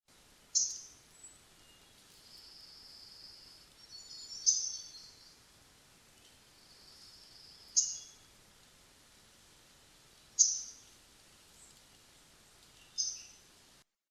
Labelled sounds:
Mourning Warbler (Geothlypis philadelphia)
- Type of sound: call
- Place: Whiskey Hollow, NY, United States
- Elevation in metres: 50
- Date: 2008-06-20